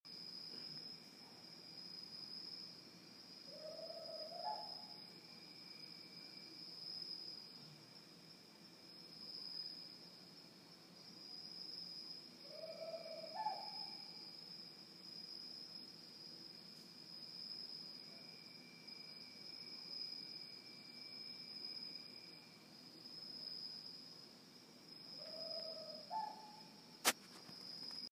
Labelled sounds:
Tropical Screech Owl (Megascops choliba)
- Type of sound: call, song
- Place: Medellín, Medellín, Antioquia, Colombia
- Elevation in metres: 1700
- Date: 2015-11-24 00:30
- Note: Heard in a residential zone, there are many trees with fruits, It was not seen. Probably was near a 3 floor high